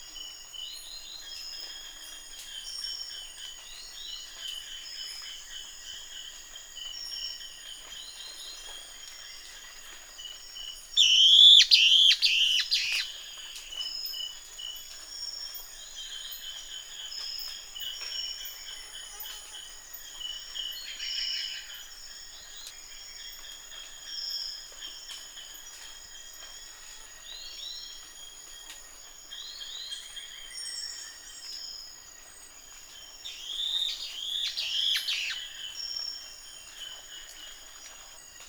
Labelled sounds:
Fuscous Flycatcher (Cnemotriccus fuscatus)
- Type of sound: song